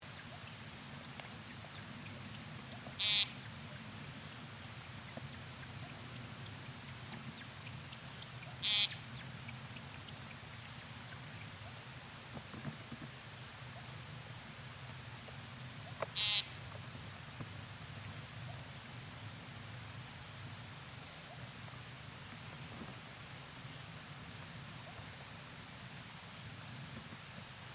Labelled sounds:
American Woodcock (Scolopax minor)
- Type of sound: call, flight call
- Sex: male
- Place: Tama (near Burlington), Des Moines, Iowa, United States
- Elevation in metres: 220
- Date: 2018-04-04 20:00
- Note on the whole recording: From middle of tall grass prairie with numerous open spaces, about 30ft away and occasionally displaying with other nearby birds. A low 'whup' call is audible just before the typical 'peent' call. At end of recording bird takes off and begins fight display which is a little quiet but happened directly above and can be heard in its entirety. Same individual as XC416029